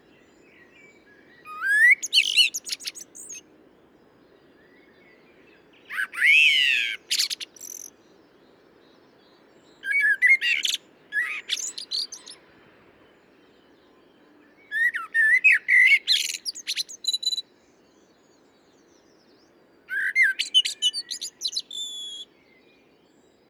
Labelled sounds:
Common Blackbird (Turdus merula)
- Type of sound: song